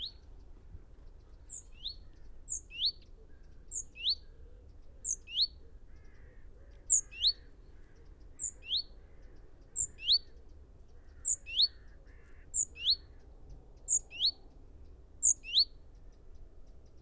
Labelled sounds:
Great Tit (Parus major)
- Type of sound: call
- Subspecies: newtoni
- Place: Ryedale District (near Helperthorpe), North Yorkshire, England, United Kingdom
- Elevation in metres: 80
- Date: 2024-02-08 08:07